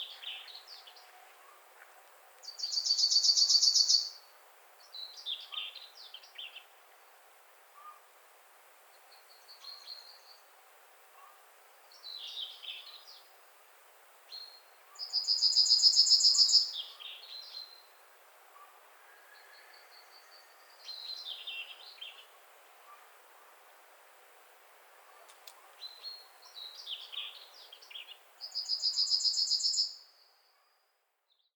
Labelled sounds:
Yellowhammer (Emberiza citrinella)
- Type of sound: song